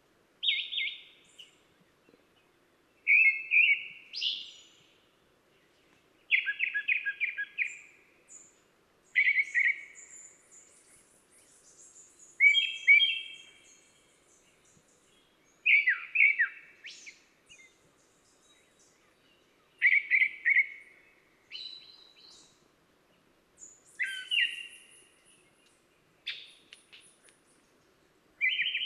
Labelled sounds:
Black Thrush (Turdus infuscatus)
- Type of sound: song